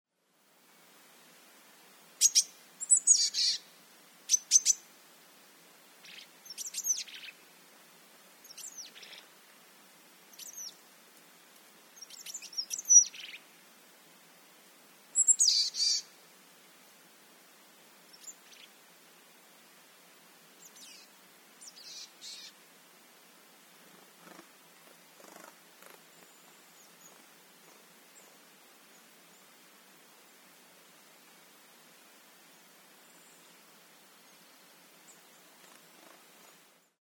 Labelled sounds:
Boreal Chickadee (Poecile hudsonicus)
- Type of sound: call
- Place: Parc national des Grands-Jardins, Charlevoix, Québec, Canada
- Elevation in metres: 700
- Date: 2014-08-04 07:07
- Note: Another individual from the same group featured in XC194719. Habitat: mature coniferous forest